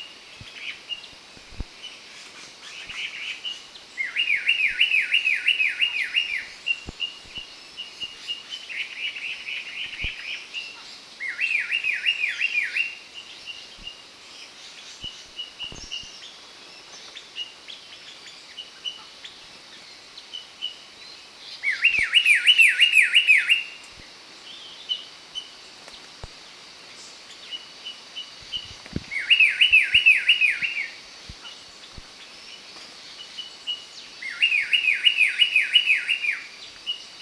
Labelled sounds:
Himalayan Cutia (Cutia nipalensis)
- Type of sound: Call